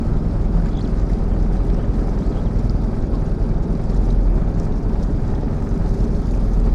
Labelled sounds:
Japanese Murrelet (Synthliboramphus wumizusume)
- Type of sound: call
- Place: Kadogawa-chō, Miyazaki-ken, Japan
- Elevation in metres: 0
- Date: 2017-02-26 08:00
- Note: The sound of the ship is so loud, that you can hardly hear the Murrelet